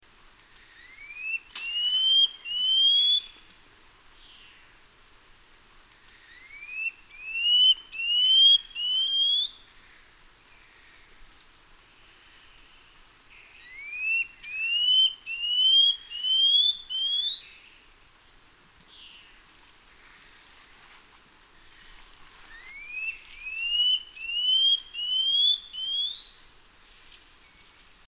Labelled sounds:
Common Scale-backed Antbird (Willisornis poecilinotus)
- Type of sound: song
- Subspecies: lepidonota
- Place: Yasuní Research Station, Parque Nacional Yasuní, Orellana, Ecuador
- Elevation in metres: 250
- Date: 2011-01-08 12:45